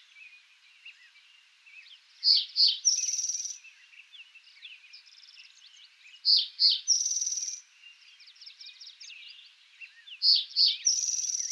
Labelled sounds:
Spotted Towhee (Pipilo maculatus)
- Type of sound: song